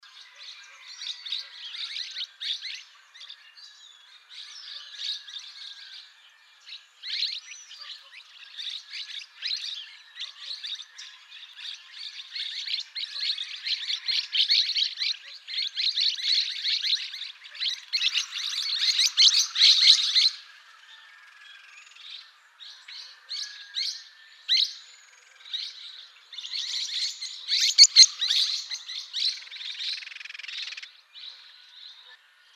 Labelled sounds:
Mexican Parrotlet (Forpus cyanopygius)
- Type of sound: call
- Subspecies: cyanopygius
- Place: Alamos, Sonora, Mexico
- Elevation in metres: 300
- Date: 2016-03-26 06:38
- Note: flock of about 30 taking off as a flock, apparently in response to a threat like an accipiter; F. c. pallidus of some taxonomies